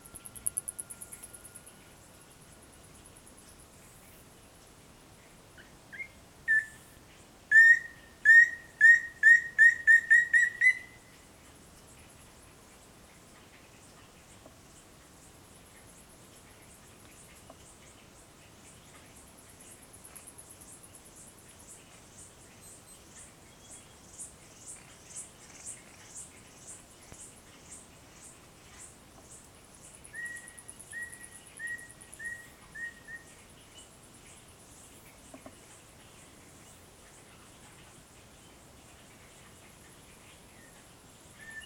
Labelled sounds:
Chestnut-naped Antpitta (Grallaria nuchalis)
- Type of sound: song